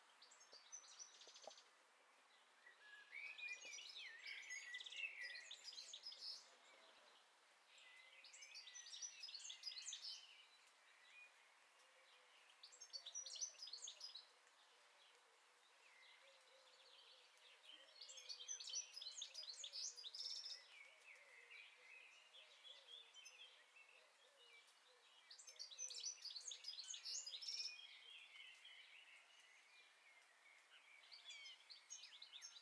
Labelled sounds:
European Goldfinch (Carduelis carduelis)
- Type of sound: song
- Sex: male
- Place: Wimereux, Pas-de-Calais, Hauts-de-France, France
- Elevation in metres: 10
- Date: 2019-06-11 18:30